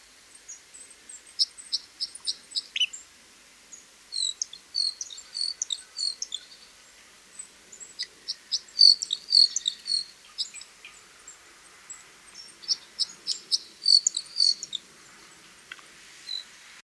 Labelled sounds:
Parrot Crossbill (Loxia pytyopsittacus)
- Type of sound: song